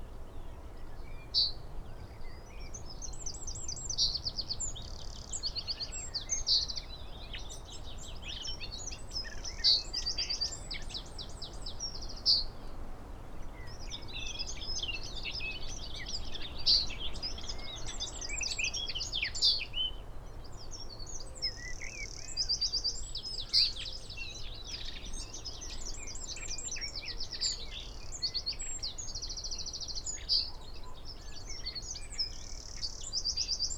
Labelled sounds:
Eurasian Blackcap (Sylvia atricapilla)
- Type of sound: song